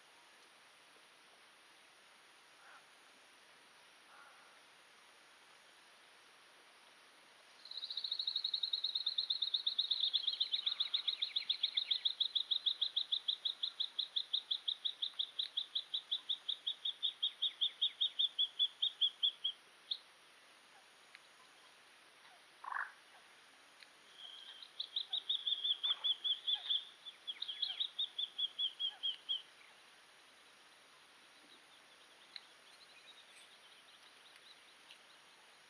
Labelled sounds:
Western Rock Nuthatch (Sitta neumayer)